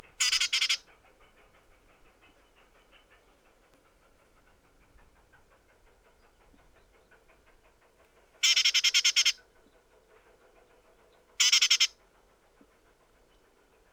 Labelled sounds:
Lesser Whitethroat (Curruca curruca)
- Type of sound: alarm call, call
- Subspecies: halimodendri
- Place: Al Batinah South Governorate, Oman
- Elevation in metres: 280
- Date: 2018-11-07 15:00